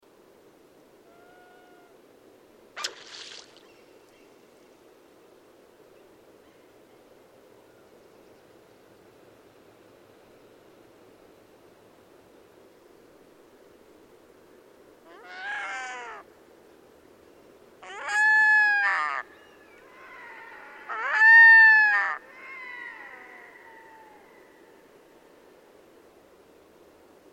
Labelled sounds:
Red-throated Loon (Gavia stellata)
- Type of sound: call, song
- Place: Knuthöjdmossen, Hällefors Närke, Sweden
- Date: 2010-07-19 05:00
- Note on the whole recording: in background an other pair answer territorial call